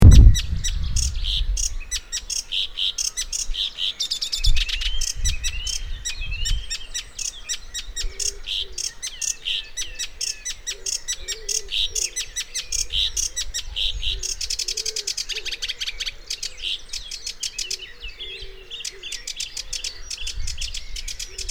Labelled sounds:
Sedge Warbler (Acrocephalus schoenobaenus)
- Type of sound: song
- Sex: male
- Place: Great Britain (near Egleton), Rutland, England, United Kingdom
- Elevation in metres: 90
- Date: 2021-05-10 05:00
- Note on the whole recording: Song from bird in bushes by reedbed